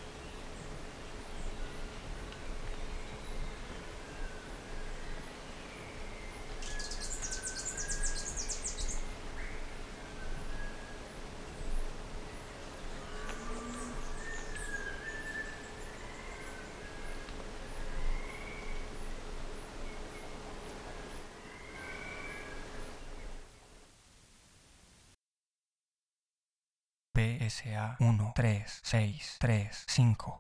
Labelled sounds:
Tyrian Metaltail (Metallura tyrianthina)
- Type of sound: song